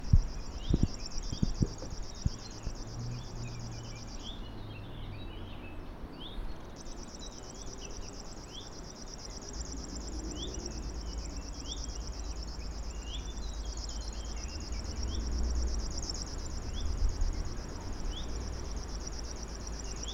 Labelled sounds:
River Warbler (Locustella fluviatilis)
- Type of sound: song
- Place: Gmina Żmigród (near Żmigród), Powiat trzebnicki, Województwo dolnośląskie, Poland
- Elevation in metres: 90
- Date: 2020-05-17 12:30